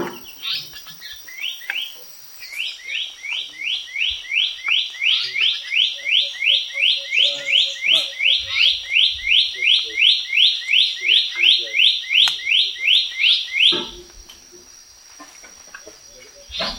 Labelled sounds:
Rufous Paradise Flycatcher (Terpsiphone cinnamomea)
- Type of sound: song